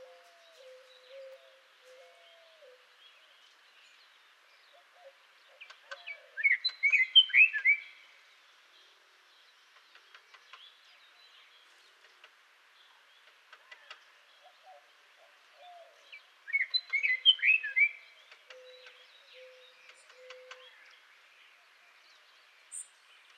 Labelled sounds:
Scott's Oriole (Icterus parisorum)
- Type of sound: song